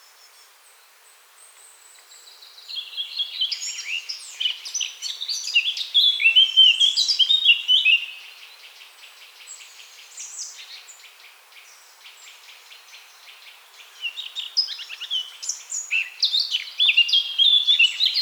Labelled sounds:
Eurasian Blackcap (Sylvia atricapilla)
- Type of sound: song